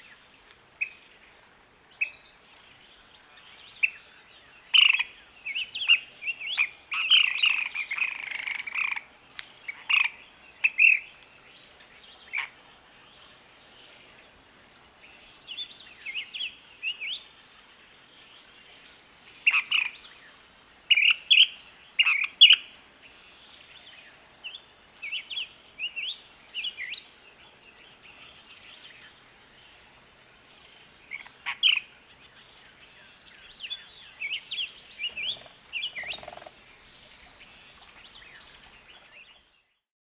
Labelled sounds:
Ash-throated Flycatcher (Myiarchus cinerascens)
- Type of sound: call